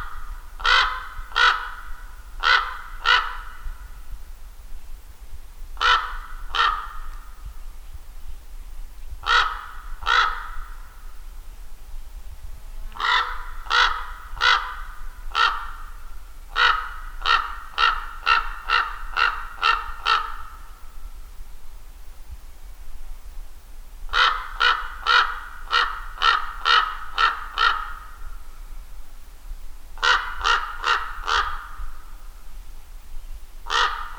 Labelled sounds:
Northern Raven (Corvus corax)
- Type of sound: call